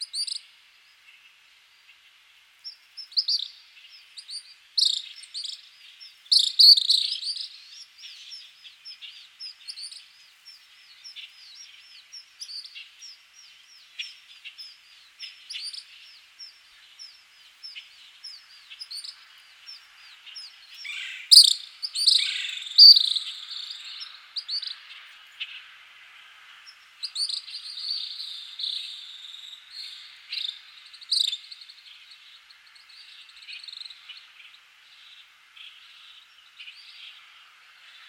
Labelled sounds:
Grey Kingbird (Tyrannus dominicensis)
- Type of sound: call